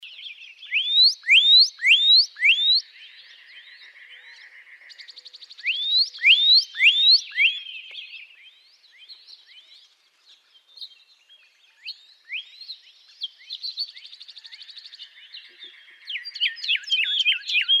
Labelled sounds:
Pyrrhuloxia (Cardinalis sinuatus)
- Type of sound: song
- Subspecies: sinuatus
- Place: Portal, Arizona, United States
- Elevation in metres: 1400
- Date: 2015-06-09 05:15
- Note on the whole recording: sang from three perches in fairly rapid succession, ending up on a utility wire; counter-singing to another that increasingly ended up behind it; several changes of syllable by both birds; primary bird eventually flew down